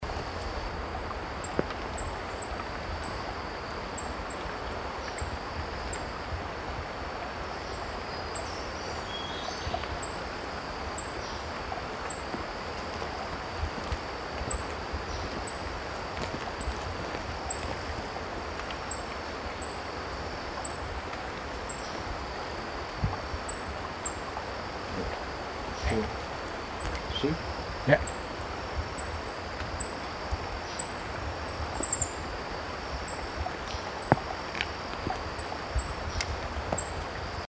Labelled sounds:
Blue-faced Parrotfinch (Erythrura trichroa)
- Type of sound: call
- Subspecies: sigillifer
- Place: 'Warili Lodge' near Tari, Southern Highlands, Papua New Guinea
- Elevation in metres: 2000
- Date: 2006-12-24 16:20
- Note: Perhaps only the calls at 16-17 s are the parrotfinch. Tape ref. A 260-268